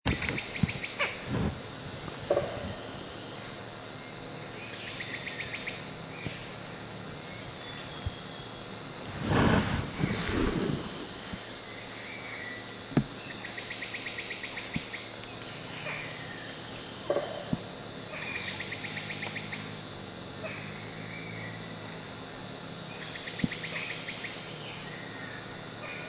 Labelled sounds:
Cinnamon-crested Spadebill (Platyrinchus saturatus)
- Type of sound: song
- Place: Serra dos Carajás, PA, Brazil
- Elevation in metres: 100
- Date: 2008-08-05 07:00